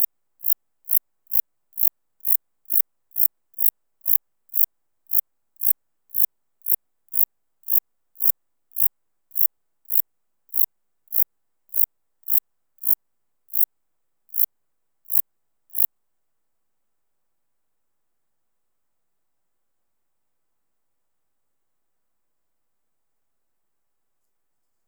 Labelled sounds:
Basque Bush-cricket (Zeuneriana abbreviata)
- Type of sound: calling song
- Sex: male
- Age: adult
- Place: (Pyrénées Atlantiques) Buzy, Tourbiere d’ Ourte et Serruse, 8-VIII-2020 – loc 1, France
- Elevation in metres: 368
- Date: 2020-08-09 00:46
- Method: studio recording